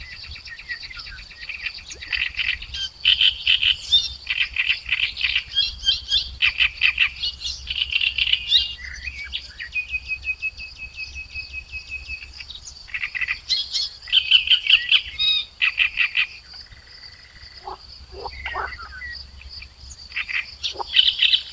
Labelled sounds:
Great Reed Warbler (Acrocephalus arundinaceus)
- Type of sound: song